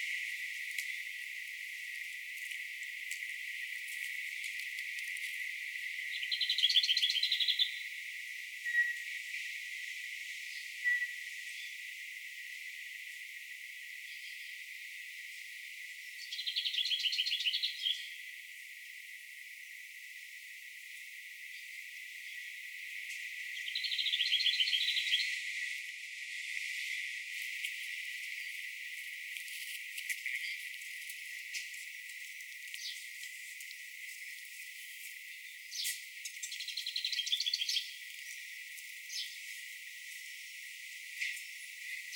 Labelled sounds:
Lesser Whitethroat (Curruca curruca)
- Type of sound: song